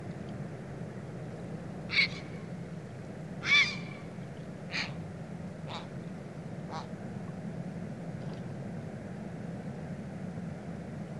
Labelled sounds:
Grey Heron (Ardea cinerea)
- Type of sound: nocturnal flight call
- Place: Ballyvoge, Cork, County Cork, Ireland
- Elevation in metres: 50
- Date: 2022-04-17 02:00